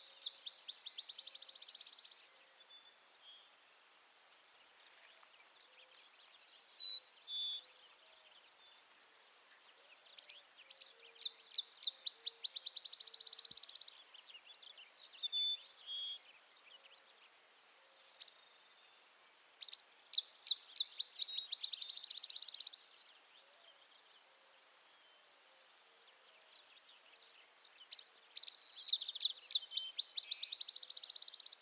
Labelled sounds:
Botteri's Sparrow (Peucaea botterii)
- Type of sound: song